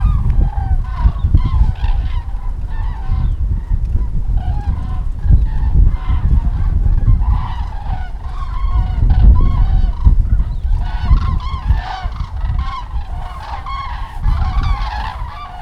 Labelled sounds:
Common Crane (Grus grus)
- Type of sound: call, flight call
- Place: Gmina Milicz, milicki, Województwo dolnośląskie, Poland
- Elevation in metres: 110
- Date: 2019-11-25 16:00
- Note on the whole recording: Flock of about 1420 bird gathering at the arable field before communal roosting